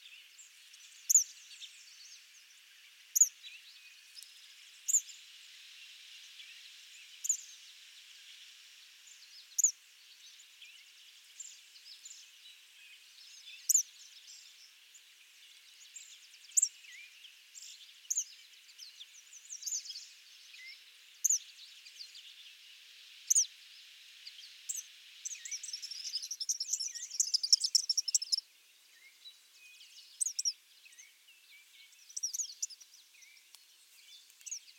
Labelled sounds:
Eastern Kingbird (Tyrannus tyrannus)